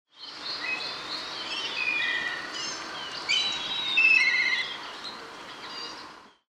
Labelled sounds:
Yellow-billed Kite (Milvus aegyptius)
- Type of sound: call
- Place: Negash lodge, Ethiopia
- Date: 2015-12-21 8:00